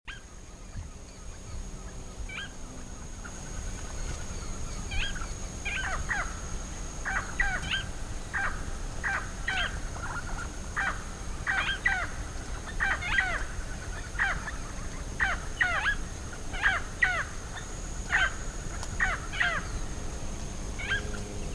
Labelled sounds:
Southern Mealy Amazon (Amazona farinosa)
- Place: PNN Chiribiquete, cuñaré, Colombia
- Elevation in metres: 350
- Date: 2000-01-11